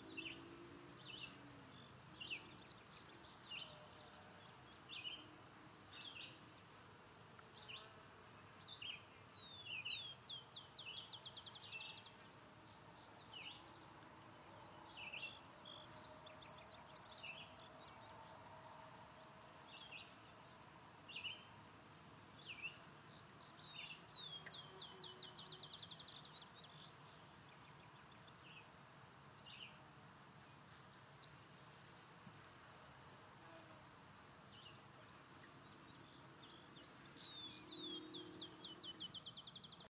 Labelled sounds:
Grasshopper Sparrow (Ammodramus savannarum)